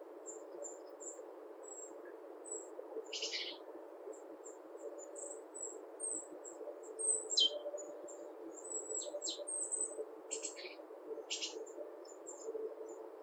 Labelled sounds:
Great Tit (Parus major)